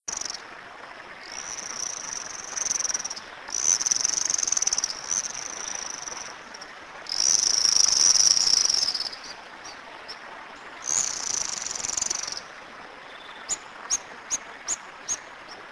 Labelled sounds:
White-tipped Swift (Aeronautes montivagus)
- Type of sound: call
- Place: Pico Guacamayo trail, Parque Nacional Henri Pittier, Venezuela
- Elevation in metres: 1700
- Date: 2008-04-10 07:00